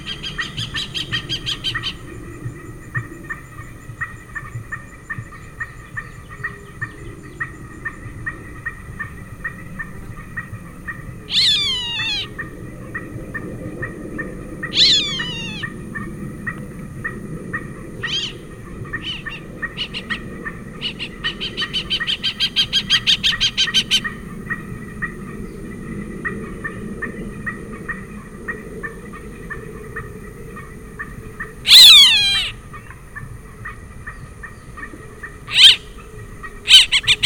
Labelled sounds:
Roadside Hawk (Rupornis magnirostris)
- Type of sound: flight call